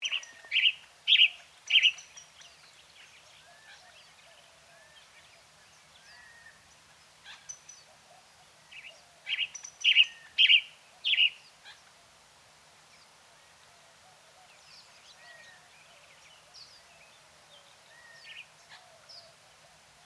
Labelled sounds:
Western Tanager (Piranga ludoviciana)
- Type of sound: song
- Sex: male
- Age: adult
- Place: Ehrenberg, La Paz County, Arizona, United States
- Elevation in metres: 70
- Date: 2020-06-01 07:30
- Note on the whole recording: About 7m away in mesquite bosque